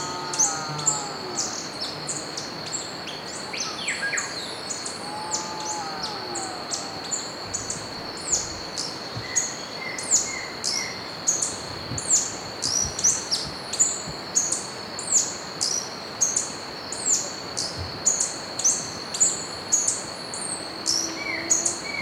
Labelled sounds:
Lazuline Sabrewing (Campylopterus falcatus)
- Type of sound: song